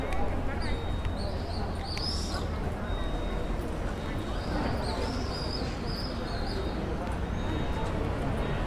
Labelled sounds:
Common Swift (Apus apus)
- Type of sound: call
- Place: Tarragonès (near Tarragona), Tarragona, Catalunya, Spain
- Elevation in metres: 40
- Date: 2020-06-12 11:00